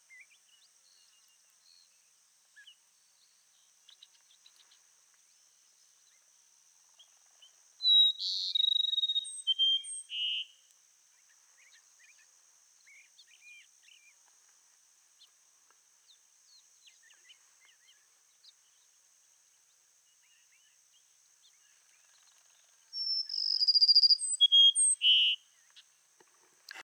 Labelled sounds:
Cassin's Sparrow (Peucaea cassinii)
- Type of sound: song